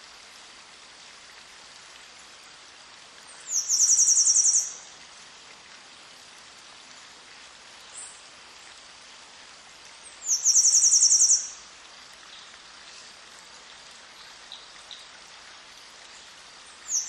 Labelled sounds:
Temminck's Seedeater (Sporophila falcirostris)
- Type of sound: song